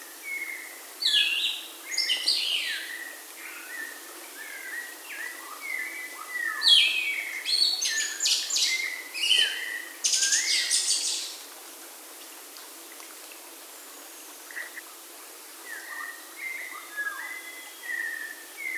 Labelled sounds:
Yellow-legged Thrush (Turdus flavipes)